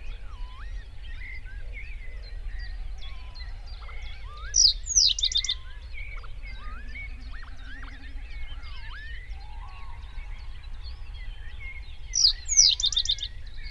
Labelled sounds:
Common Reed Bunting (Emberiza schoeniclus)
- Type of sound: song